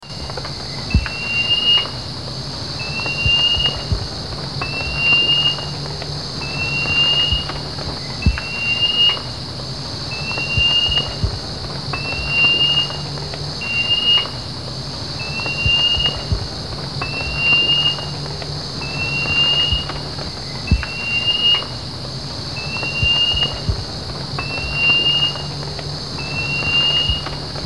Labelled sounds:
Black-headed Tailorbird (Orthotomus nigriceps)
- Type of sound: call, song
- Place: Mindanao: Bislig; PICOP, Philippines
- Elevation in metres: 150
- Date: 1998-03-07 09:00